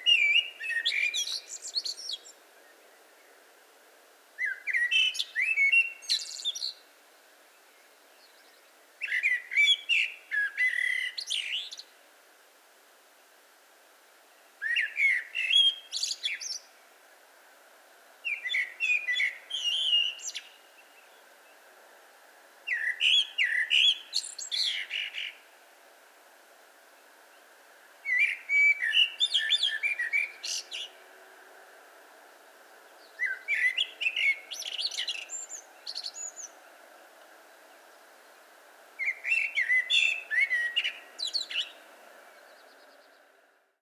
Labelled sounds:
Common Blackbird (Turdus merula)
- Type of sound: song